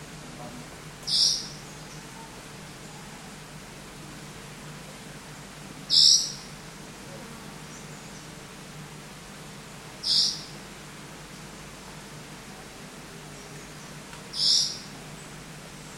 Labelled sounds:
Blue Whistling Thrush (Myophonus caeruleus)
- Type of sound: call
- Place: Doi Inthanon National Park, Thailand
- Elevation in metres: 2600
- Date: 2013-11-28 12:00